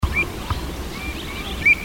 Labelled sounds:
Pied Avocet (Recurvirostra avosetta)
- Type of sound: call
- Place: Amreli, Gujarat, India
- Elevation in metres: 100
- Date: 2012-11-19 05:30